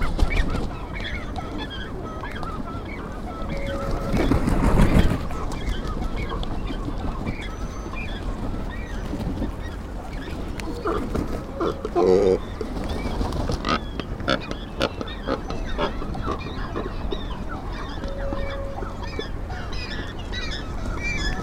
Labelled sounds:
European Shag (Gulosus aristotelis)